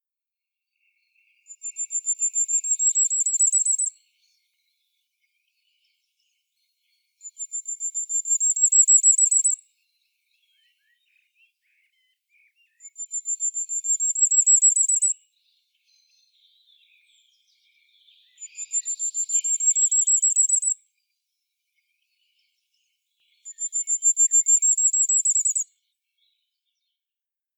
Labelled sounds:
Common Firecrest (Regulus ignicapilla)
- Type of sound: song
- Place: Essen-Fischlaken, Ruhrgebiet, Nordrhein-Westfalen, Germany
- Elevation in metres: 130
- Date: 2017-03-10 18:38